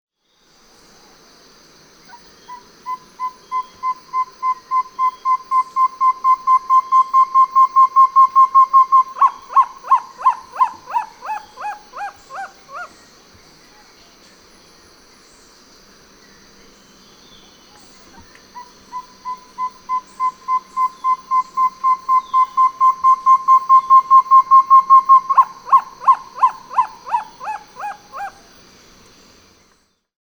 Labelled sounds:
Short-tailed Antthrush (Chamaeza campanisona)
- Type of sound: song
- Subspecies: punctigula
- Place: Ecuador Wildsumaco, 5km NW Guagua Sumaco, Napo, Ecuador
- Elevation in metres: 1450
- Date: 2011-01-25 16:30